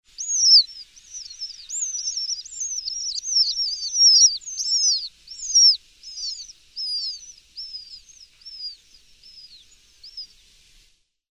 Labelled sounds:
Montagu's Harrier (Circus pygargus)
- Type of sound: begging call, flight call
- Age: juvenile
- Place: Powiat łowicki, województwo łódzkie, Poland
- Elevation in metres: 80
- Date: 2018-07-02 11:00
- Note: 5 fledglings